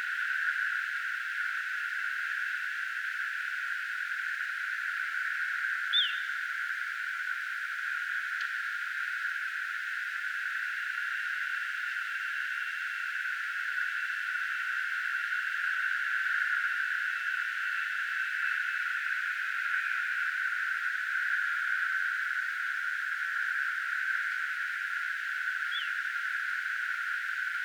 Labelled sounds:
Little Ringed Plover (Charadrius dubius)
- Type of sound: nocturnal flight call